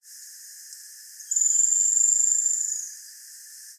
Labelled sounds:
Ocellated Piculet (Picumnus dorbignyanus)
- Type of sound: song
- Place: Pozuzo area, Pasco, Peru
- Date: 2008-08-04 09:00
- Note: ID certainty 90%. (Archiv. tape 537 side A track 33 seq. A)